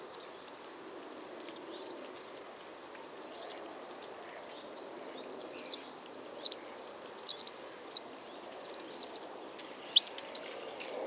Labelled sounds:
White Wagtail (Motacilla alba)
- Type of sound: call, flight call
- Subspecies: yarrellii
- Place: Herblay, Val-d'Oise, Île-de-France, France
- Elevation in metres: 20
- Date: 2020-11-29 08:00
- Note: Yarelli with some alba